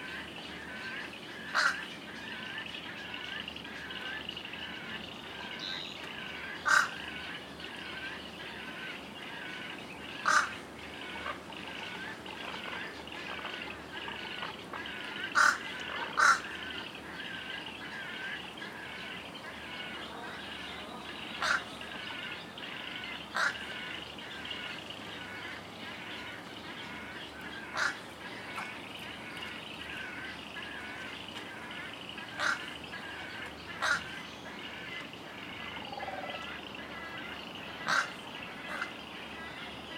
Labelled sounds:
Fish Crow (Corvus ossifragus)
- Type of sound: call